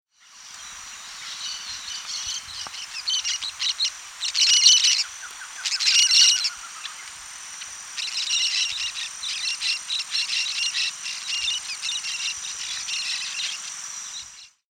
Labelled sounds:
Cobalt-winged Parakeet (Brotogeris cyanoptera)
- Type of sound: call
- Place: Padre Island near Cumaceba lodge, Loreto, Peru
- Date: 2010-07-30 7:30